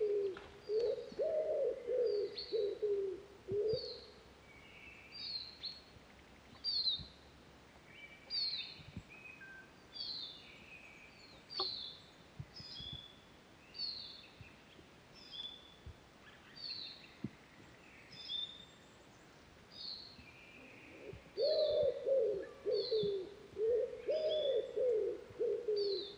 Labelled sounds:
Common Wood Pigeon (Columba palumbus)
- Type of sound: song